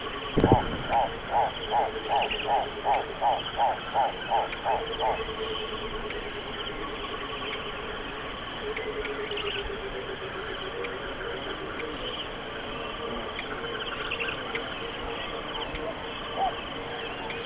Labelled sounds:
Fischer's Turaco (Tauraco fischeri)
- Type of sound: song
- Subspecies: zanzibaricus
- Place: Unguja Ukuu (western part of Jozani NP_rarely visited_includes birds from just outside the forest), Tanzania
- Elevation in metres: 35
- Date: 2021-01-29 13:22